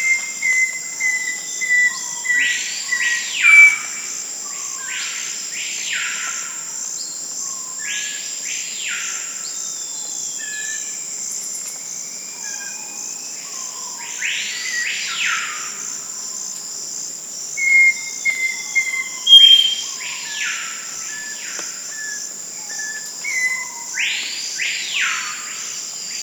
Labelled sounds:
Southern Nightingale-Wren (Microcerculus marginatus)
- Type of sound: song